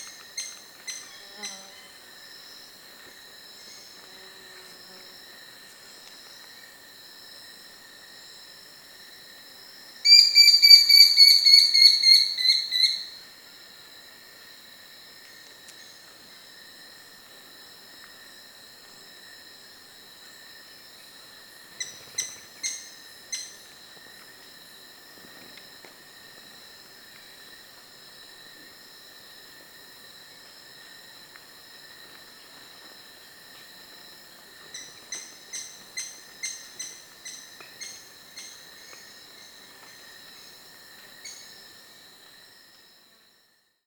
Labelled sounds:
Maroon Woodpecker (Blythipicus rubiginosus)
- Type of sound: call